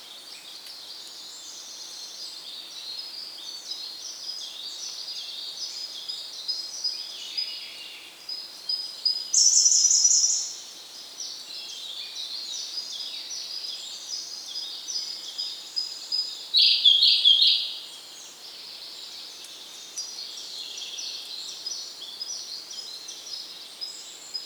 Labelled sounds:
Common Chiffchaff (Phylloscopus collybita)
- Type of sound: song